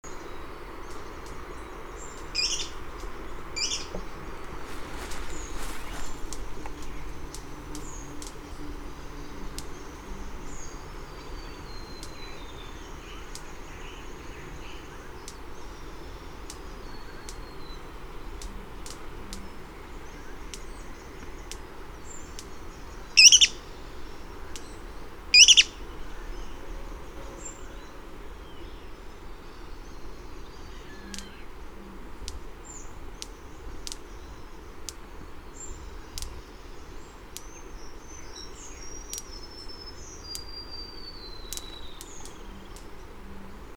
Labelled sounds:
Serra do Mar Tyrannulet (Phylloscartes difficilis)
- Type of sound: song
- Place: Road to Pedra do Baú, Campos do Jordão, SP, Brazil
- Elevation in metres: 1700
- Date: 2002-04-03 06:13